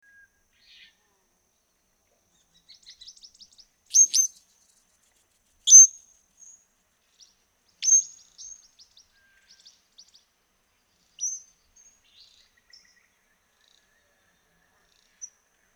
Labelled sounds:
Turquoise Parrot (Neophema pulchella)
- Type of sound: call
- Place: Binya State Forest--Wattle Dam, New South Wales, Australia
- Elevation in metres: 180
- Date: 2016-01-11 20:00
- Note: calls from a single bird flying from a tall tree towards a small, drying pond in the middle of dry, open woodland